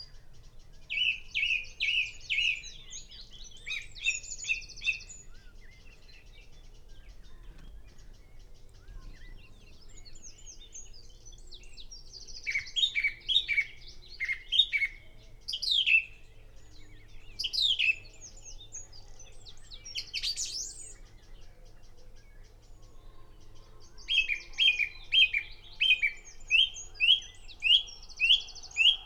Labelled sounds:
Song Thrush (Turdus philomelos)
- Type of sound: song